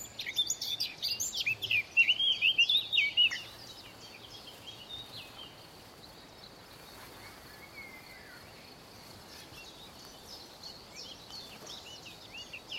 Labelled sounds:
Eurasian Blackcap (Sylvia atricapilla)
- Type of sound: song